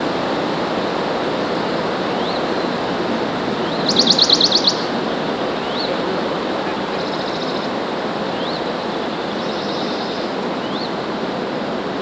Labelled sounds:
Western Bonelli's Warbler (Phylloscopus bonelli)
- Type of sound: call, song
- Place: Belca, Jesenice, Slovenia
- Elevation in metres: 800
- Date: 2016-06-10 10:00